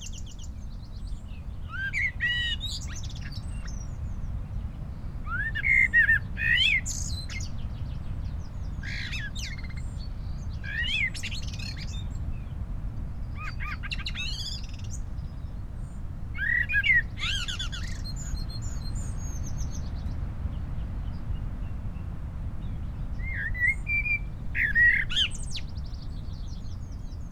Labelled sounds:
Common Blackbird (Turdus merula)
- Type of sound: song